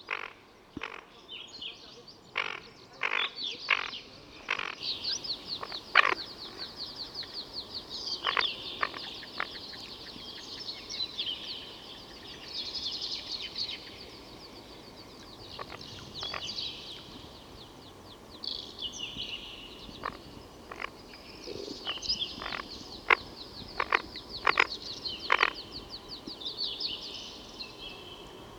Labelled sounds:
Tufted Duck (Aythya fuligula)